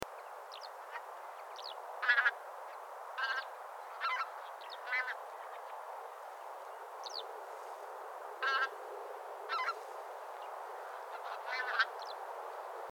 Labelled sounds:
Tundra Bean Goose (Anser serrirostris)
- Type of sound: call
- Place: Telefoonweg, Renkum, Netherlands
- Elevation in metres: 50
- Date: 2008-11-02 14:10
- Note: Calls in flight, probably ssp. serrirostris and not the much rarer fabalis. Albifrons: the higher calls, see differences on the sonograms